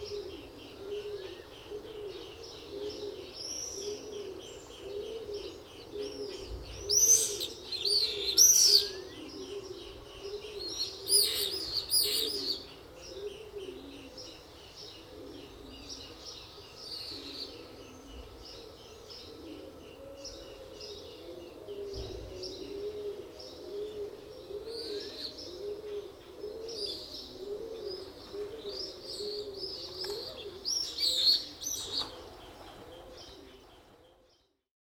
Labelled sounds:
Pallid Swift (Apus pallidus)